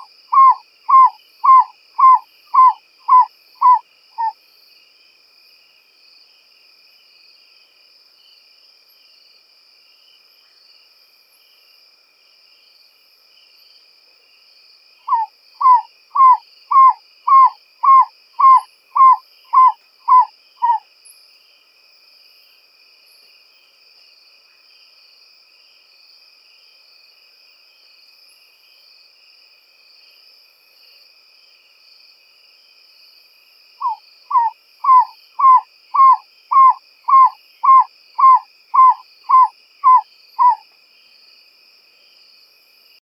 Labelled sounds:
African Barred Owlet (Glaucidium capense)
- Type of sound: song